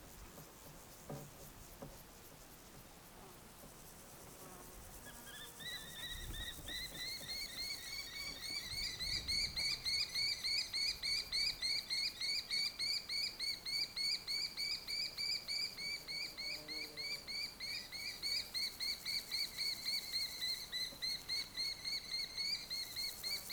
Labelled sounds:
Common Kestrel (Falco tinnunculus)
- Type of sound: begging call